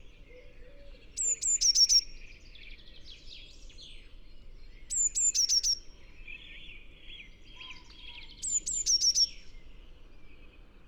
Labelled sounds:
Eurasian Blue Tit (Cyanistes caeruleus)
- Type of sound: call
- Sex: male
- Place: Ryedale District (near Helperthorpe), North Yorkshire, England, United Kingdom
- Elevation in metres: 80
- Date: 2014-04-08 06:02